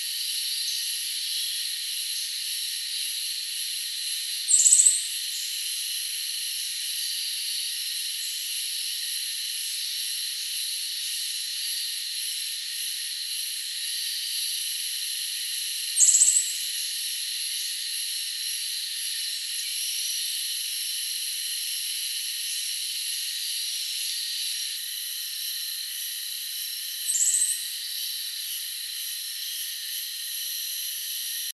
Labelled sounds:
Yellow-breasted Flowerpecker (Prionochilus maculatus)
- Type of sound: song